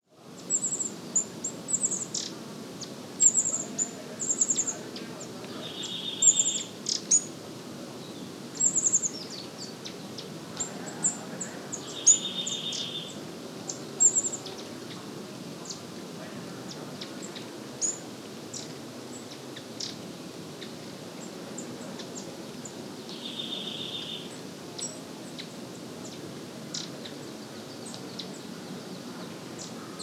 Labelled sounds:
Rufous-fronted Bushtit (Aegithalos iouschistos)
- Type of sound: call
- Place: Langtang National Park (near Sing Gompa), Rasuwa, Bagmati Province, Nepal
- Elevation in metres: 3500
- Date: 2023-03-07 09:00